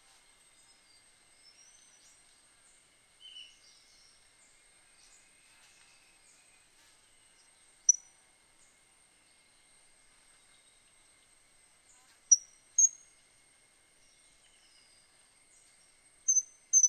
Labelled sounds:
Lompobattang Flycatcher (Ficedula bonthaina)
- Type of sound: song